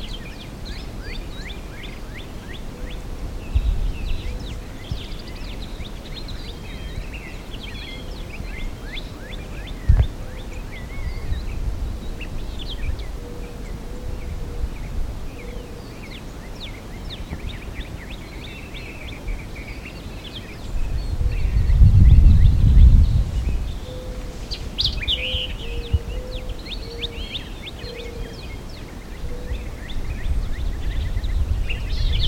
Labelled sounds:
White-eyed Vireo (Vireo griseus)
- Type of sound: song